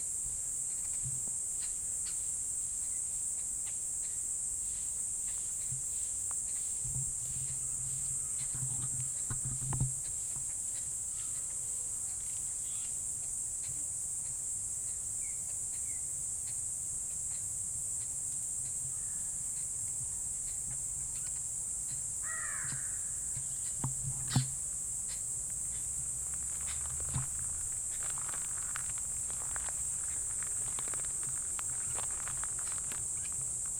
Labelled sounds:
Jungle Babbler (Argya striata)